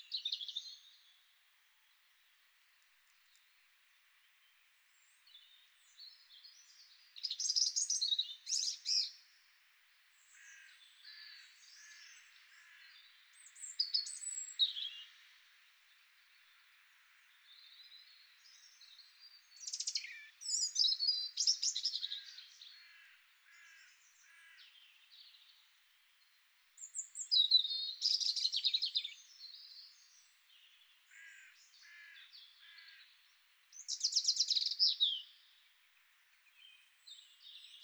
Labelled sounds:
European Robin (Erithacus rubecula)